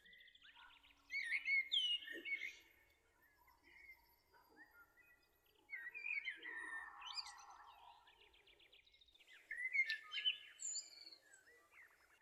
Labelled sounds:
Common Blackbird (Turdus merula)
- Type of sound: dusk song